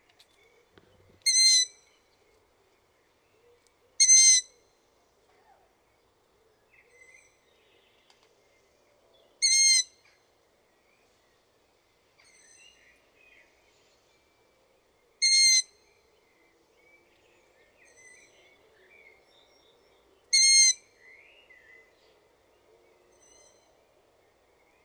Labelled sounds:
Long-eared Owl (Asio otus)